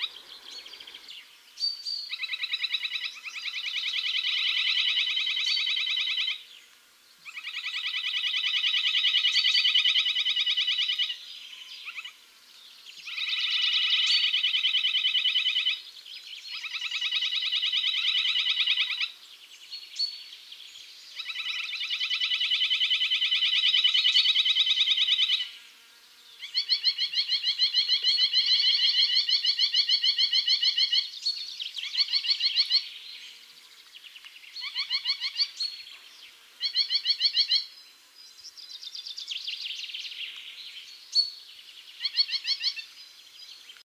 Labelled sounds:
Krüper's Nuthatch (Sitta krueperi)
- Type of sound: song